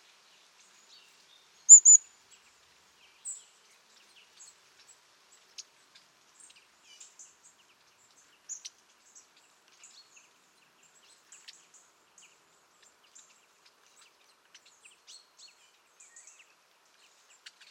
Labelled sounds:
Long-tailed Tit (Aegithalos caudatus)
- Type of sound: call